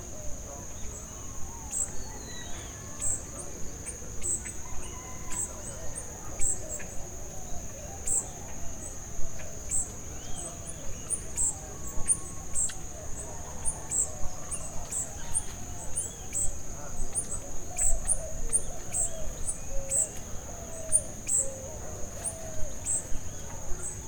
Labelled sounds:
Bananaquit (Coereba flaveola)
- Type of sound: call